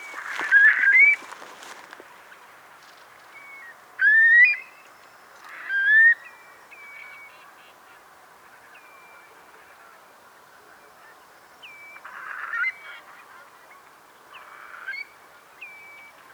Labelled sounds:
Eurasian Curlew (Numenius arquata)
- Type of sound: alarm call
- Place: Orbetello lagoon, Orbetello, Italy
- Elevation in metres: 0
- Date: 2010-03-15 18:30